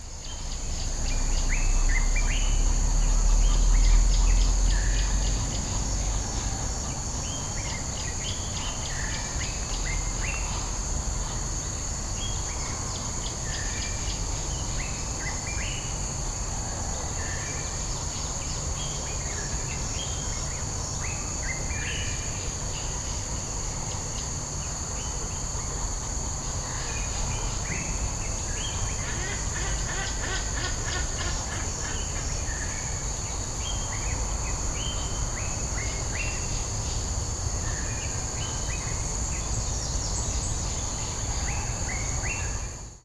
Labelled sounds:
Dark-capped Bulbul (Pycnonotus tricolor)
- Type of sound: call, song
- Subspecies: tricolor
- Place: Botanical Gardens Entebbe, Wakisso District, Uganda
- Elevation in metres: 1100
- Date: 2013-06-09 07:30